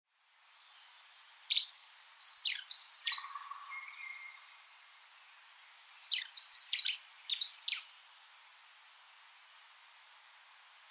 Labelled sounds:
Dunnock (Prunella modularis)
- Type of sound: song
- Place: Madonas novads, Vidzeme, Latvia
- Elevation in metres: 100
- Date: 2017-05-09 08:22
- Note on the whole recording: Recorded from webcam Lesser spotted eagle (Mazais erglis) 2, Madonas novads, Vidzeme, Latvia